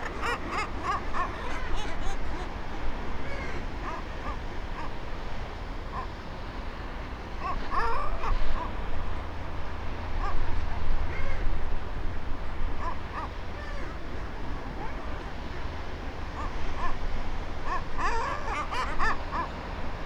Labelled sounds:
Common Murre (Uria aalge)